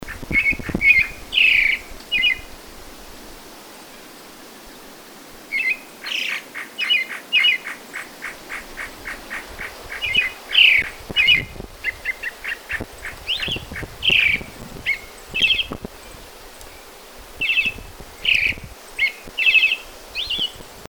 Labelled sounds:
Pale-breasted Thrush (Turdus leucomelas)
- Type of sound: canto
- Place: Parque Eólico Suzlon, Trairi-CE, Ceará, Brazil
- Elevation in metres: 65
- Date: 2013-01-22 17:00
- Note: habitat:Caatinga/tabuleiro; recorder:Sony; microphone:Olimpus; volume setting:automático; weather:Ensolarado